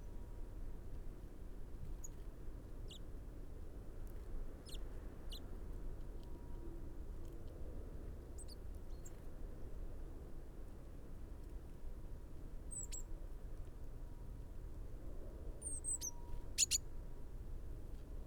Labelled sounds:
Eurasian Blue Tit (Cyanistes caeruleus)
- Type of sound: call